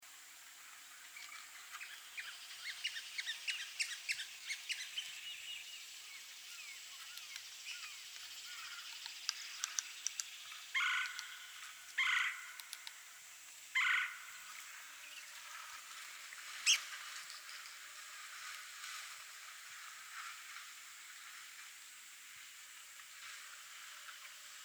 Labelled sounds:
Red-cockaded Woodpecker (Leuconotopicus borealis)
- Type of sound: call, flight call
- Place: Three Lakes WMA, Kenansville, Osceola, Florida, United States
- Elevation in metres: 20
- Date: 2014-06-16 09:45
- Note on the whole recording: pair, flight at 1:37, 1:59, and 2:44 in recording